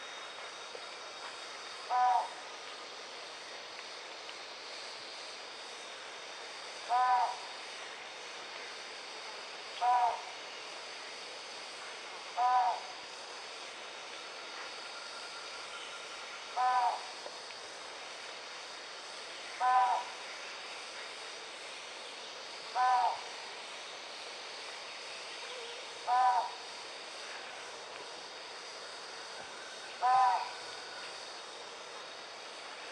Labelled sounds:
Broad-billed Motmot (Electron platyrhynchum)